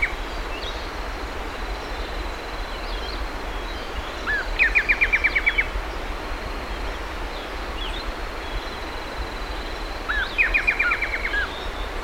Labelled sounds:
Blackish Antbird (Cercomacroides nigrescens)